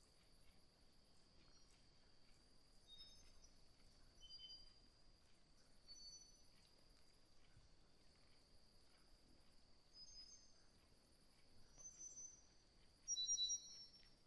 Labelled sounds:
Andean Solitaire (Myadestes ralloides)
- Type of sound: song